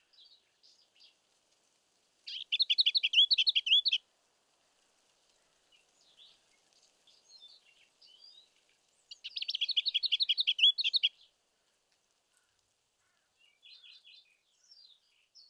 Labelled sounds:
Lesser Whitethroat (Curruca curruca)
- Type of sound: song